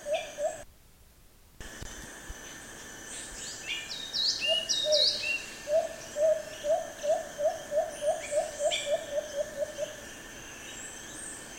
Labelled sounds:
White-eared Brown Dove (Phapitreron leucotis)
- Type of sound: song